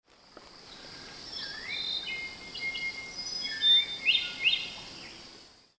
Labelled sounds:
Slate-colored Solitaire (Myadestes unicolor)
- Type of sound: song
- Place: Montaña La Estrechura o Crudeza, Guata, Olancho, Honduras
- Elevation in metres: 1400
- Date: 2013-05-03 06:30